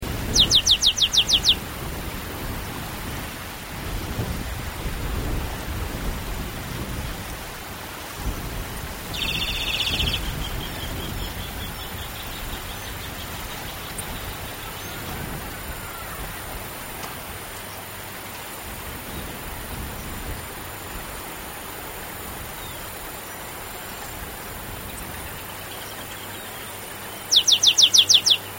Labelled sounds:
Unicolored Blackbird (Agelasticus cyanopus)
- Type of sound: song
- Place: Bolivia Near Trinidad, along the road to Santa Cruz, Beni, Bolivia
- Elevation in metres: 125
- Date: 1997-02-19 10:30